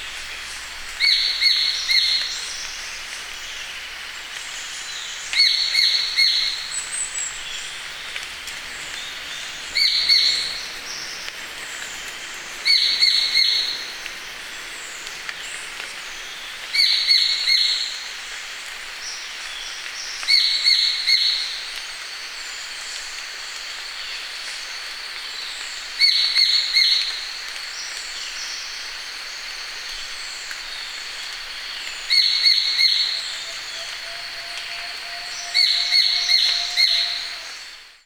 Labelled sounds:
Black-billed Treehunter (Thripadectes melanorhynchus)
- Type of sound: song